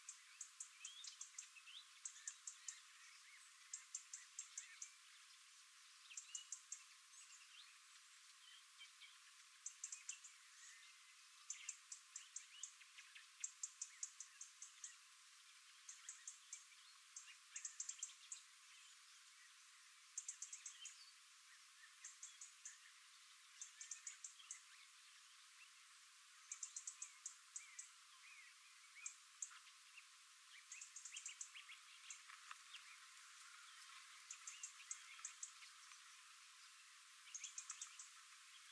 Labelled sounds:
European Robin (Erithacus rubecula)
- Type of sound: call